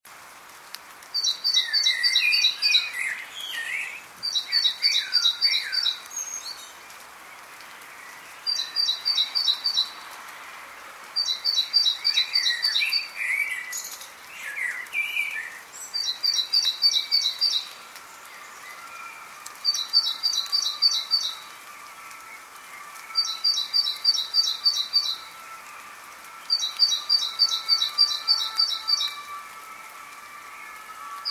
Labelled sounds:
Great Tit (Parus major)
- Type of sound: song
- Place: Poitiers, Vienne, Poitou-Charentes, France
- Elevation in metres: 100
- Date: 2010-05-09 18:00